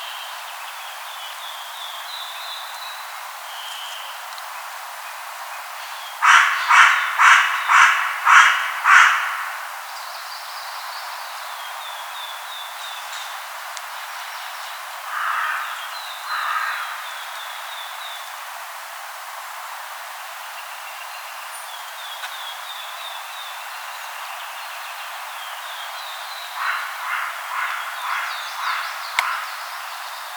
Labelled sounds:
Carrion Crow (Corvus corone)
- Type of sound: call